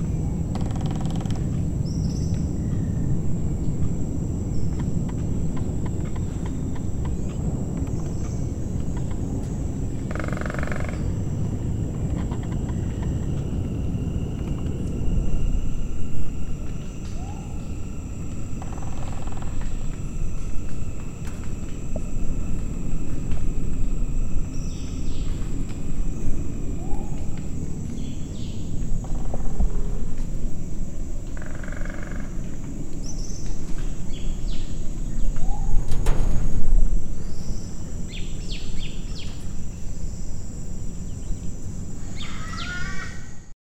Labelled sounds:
Chestnut Woodpecker (Celeus elegans)
- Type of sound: call, drumming
- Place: MUSA, Manaus, Amazonas, Brazil
- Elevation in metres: 120
- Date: 2017-09-22 07:00